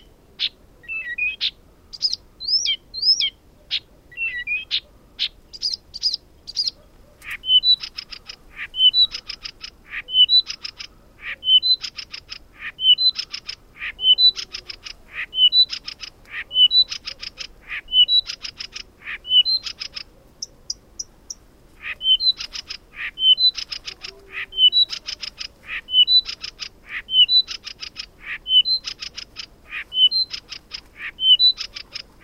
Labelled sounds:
Blyth's Reed Warbler (Acrocephalus dumetorum)
- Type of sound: song